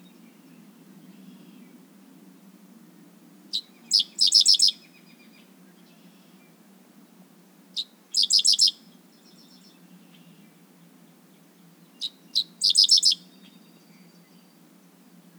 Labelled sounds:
Dickcissel (Spiza americana)
- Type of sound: song